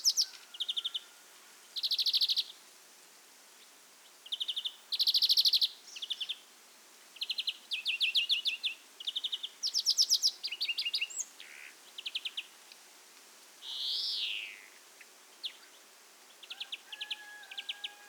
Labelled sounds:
European Greenfinch (Chloris chloris)
- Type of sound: song